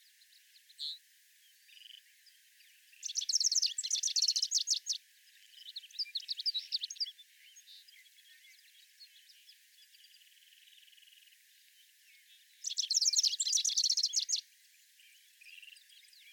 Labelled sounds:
Rufous-crowned Sparrow (Aimophila ruficeps)
- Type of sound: song